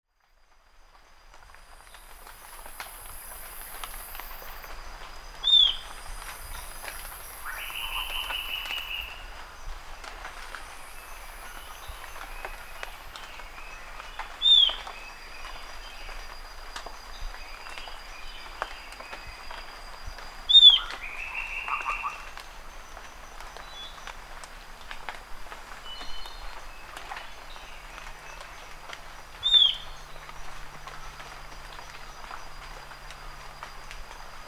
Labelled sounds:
Ochre-breasted Antpitta (Grallaricula flavirostris)
- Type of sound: song
- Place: Nariño: Río Ñambí, Colombia
- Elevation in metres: 1400
- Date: 2016-08-16 06:30